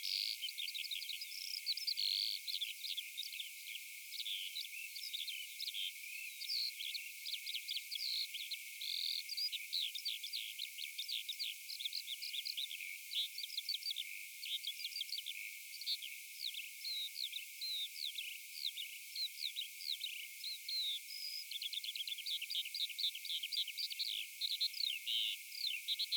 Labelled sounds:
Eurasian Skylark (Alauda arvensis)